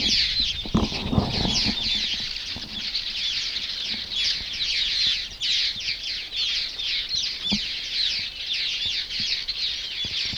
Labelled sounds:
South African Cliff Swallow (Petrochelidon spilodera)
- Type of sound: call